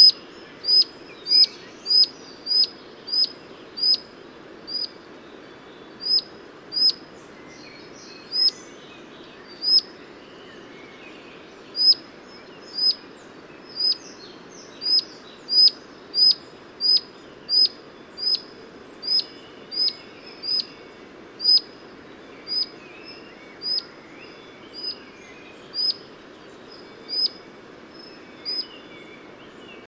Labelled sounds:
Collared Flycatcher (Ficedula albicollis)